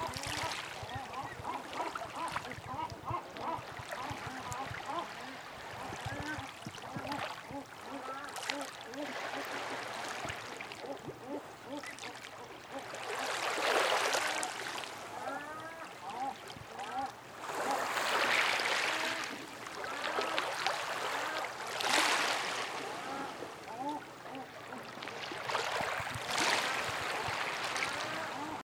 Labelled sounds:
Yellow-footed Gull (Larus livens)
- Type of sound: call